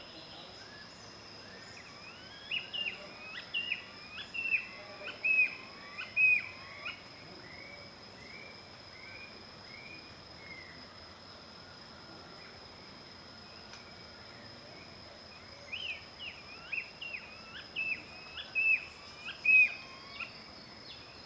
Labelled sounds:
White-throated Woodcreeper (Xiphocolaptes albicollis)
- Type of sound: song
- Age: adult
- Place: RPPN Serra Bonita, Camacan, BA, Brazil
- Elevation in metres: 850
- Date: 2018-03-01 05:31